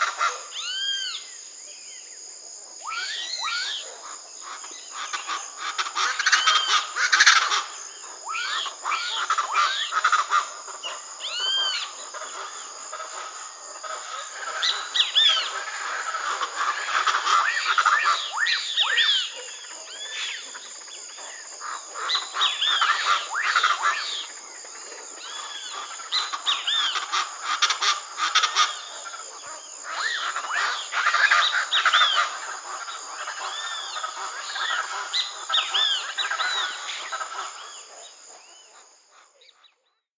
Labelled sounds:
Speckled Chachalaca (Ortalis guttata)
- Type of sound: song